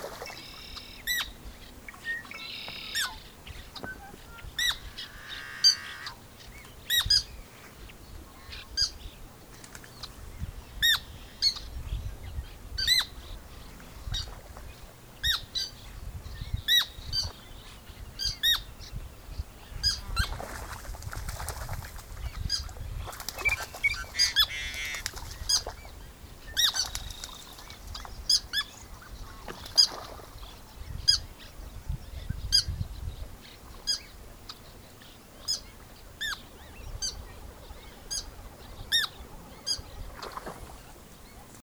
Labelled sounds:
Sora (Porzana carolina)
- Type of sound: call